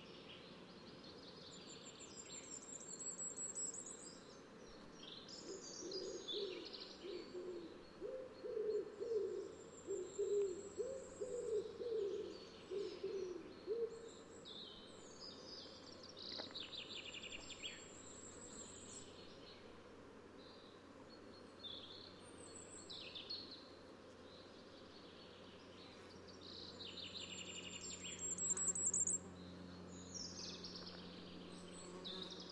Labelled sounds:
Common Firecrest (Regulus ignicapilla)
- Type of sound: song